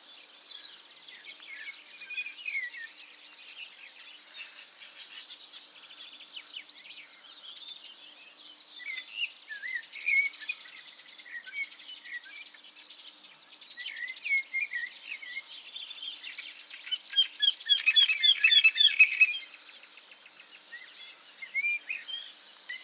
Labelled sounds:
Eurasian Wryneck (Jynx torquilla)
- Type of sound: song